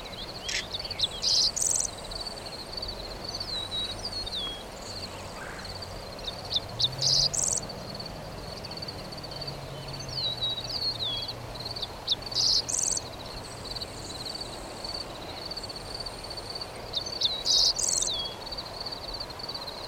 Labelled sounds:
Dickcissel (Spiza americana)
- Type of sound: song